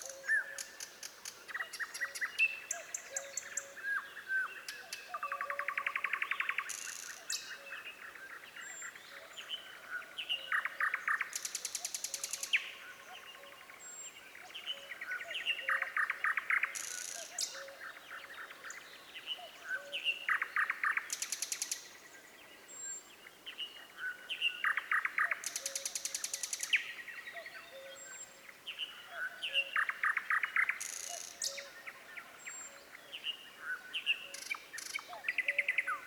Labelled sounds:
Thrush Nightingale (Luscinia luscinia)
- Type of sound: song